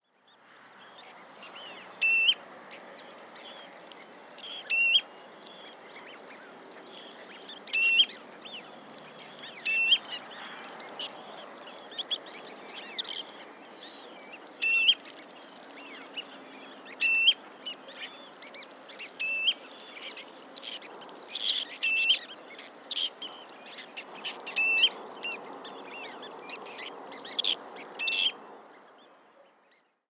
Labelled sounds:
Common Ringed Plover (Charadrius hiaticula)
- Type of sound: call
- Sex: male
- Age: adult, juvenile
- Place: Marisma de O Bao, O Grove, Pontevedra, Galicia, Spain
- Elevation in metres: 0
- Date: 2023-11-24 12:30
- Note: A group foraging in the mudflat at low tide